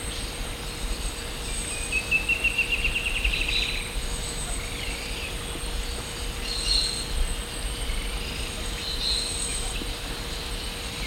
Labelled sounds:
Pygmy Antwren (Myrmotherula brachyura)
- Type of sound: song